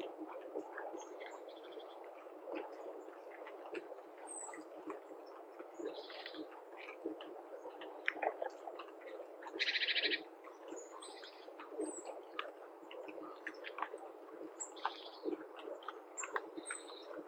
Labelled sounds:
Great Tit (Parus major)
- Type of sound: call